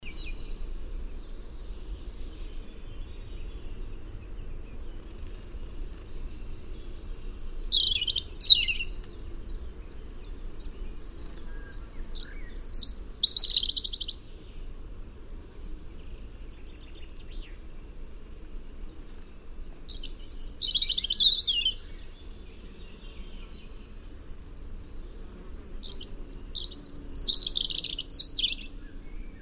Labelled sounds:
European Robin (Erithacus rubecula)
- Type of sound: song
- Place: Évosges, Ain, Auvergne-Rhône-Alpes, France
- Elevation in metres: 950
- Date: 2019-05-31 09:30